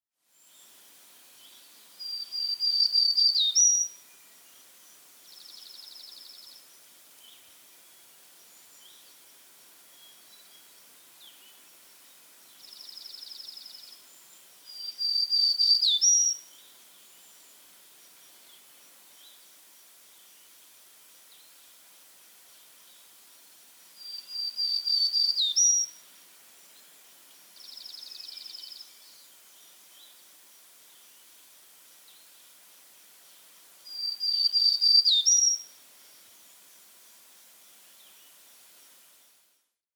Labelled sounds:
Black-throated Green Warbler (Setophaga virens)
- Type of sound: song
- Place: Cutler Coast Unit Preserve, Cutler, Washington County, Maine, United States
- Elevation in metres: 30
- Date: 2012-05-23 11:06